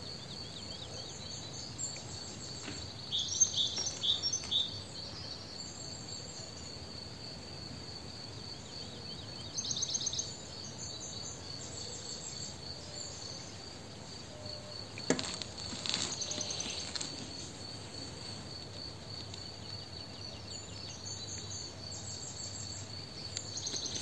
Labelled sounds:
Great Tit (Parus major)
- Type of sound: song